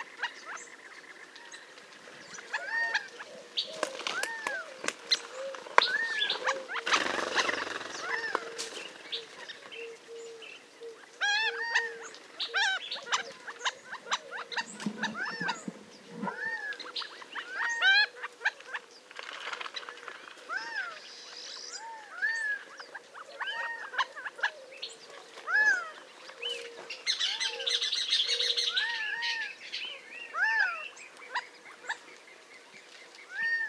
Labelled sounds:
Gambel's Quail (Callipepla gambelii)